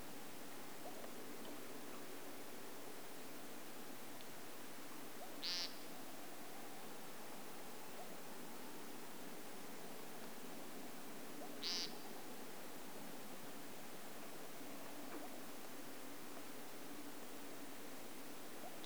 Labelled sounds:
American Woodcock (Scolopax minor)
- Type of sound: call